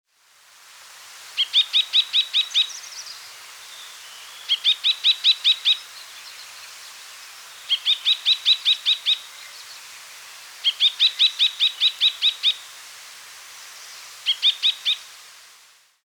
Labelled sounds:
Himalayan White-browed Rosefinch (Carpodacus thura)
- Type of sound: song
- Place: Chawa Kandoo, Pakistan
- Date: 1996-06-18